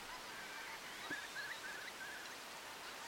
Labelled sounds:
Eurasian Curlew (Numenius arquata)
- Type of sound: flight call
- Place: Holme Bird observatory, Kings Lynn, Norfolk United Kingdom., United Kingdom
- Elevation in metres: 0
- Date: 2020-10-23 13:32
- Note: Recorded on a Tascam DR-05X